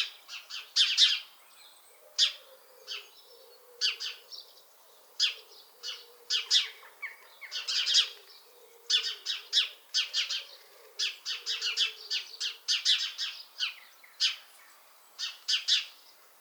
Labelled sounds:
House Sparrow (Passer domesticus)
- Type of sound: song